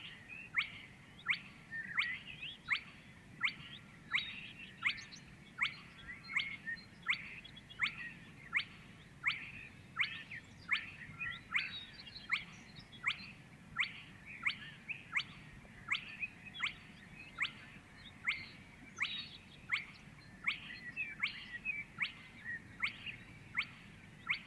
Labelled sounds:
Spotted Crake (Porzana porzana)
- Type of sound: song